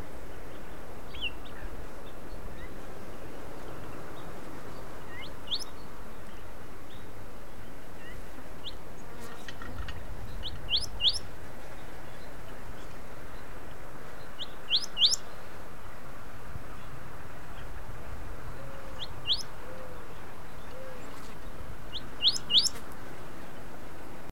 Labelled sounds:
Pyrrhuloxia (Cardinalis sinuatus)
- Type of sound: song